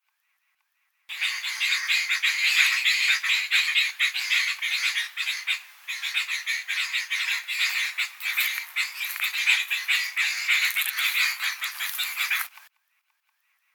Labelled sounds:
Dusky Babbler (Turdoides tenebrosa)
- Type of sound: call
- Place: Nwoya, Northern Region, Uganda
- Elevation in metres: 650
- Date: 2018-07-29 14:00
- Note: This is the second of three recordings for the same group of 7 to 8 individuals, moving through dense riverine bushes about 10 meters from the Victoria Nile, about 200 meters east of the ferry crossing on the north shore. For the first recording, the group was about 6 meters away with quick views of some individuals. They moved quickly between bushes, with views of the group. For the second recording, they were about 4 meters away. They moved further away and, for the third recording, were 10 meters distant. Afterwords, they moved back toward the river and disappeared